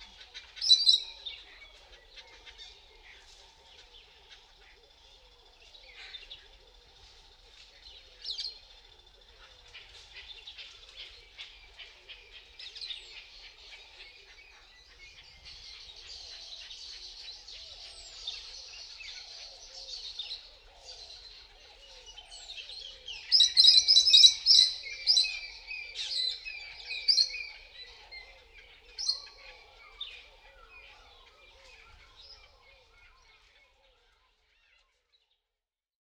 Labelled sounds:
Meyer's Parrot (Poicephalus meyeri)
- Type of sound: call